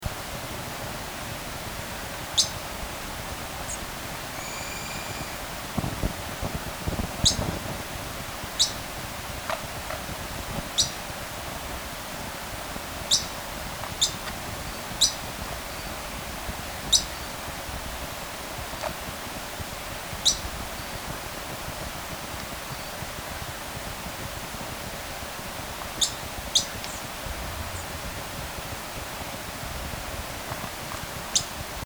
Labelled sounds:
Bahia Tyrannulet (Phylloscartes beckeri)
- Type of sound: call
- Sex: male
- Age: adult
- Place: Iguaí, Bahia, Brazil
- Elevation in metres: 950
- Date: 2022-09-18 06:30